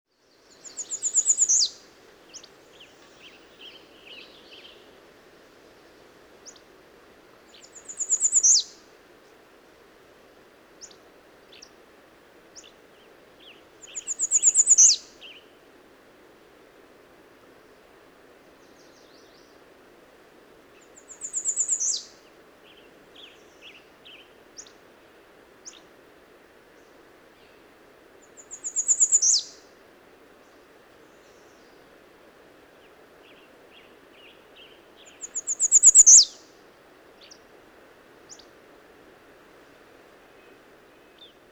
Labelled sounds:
American Redstart (Setophaga ruticilla)
- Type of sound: song
- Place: Tyaughton Lake, British Columbia, Canada
- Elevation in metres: 1100
- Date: 1990-07-15 08:00